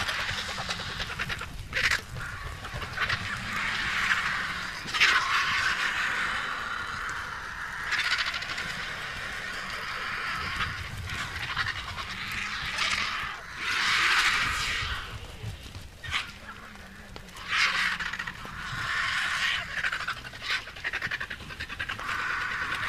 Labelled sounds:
Griffon Vulture (Gyps fulvus)
- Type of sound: call